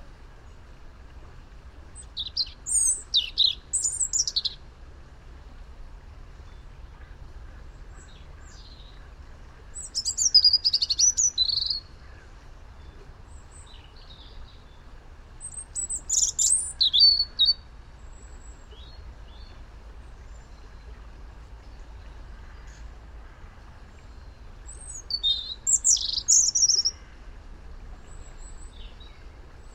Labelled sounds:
European Robin (Erithacus rubecula)
- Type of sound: song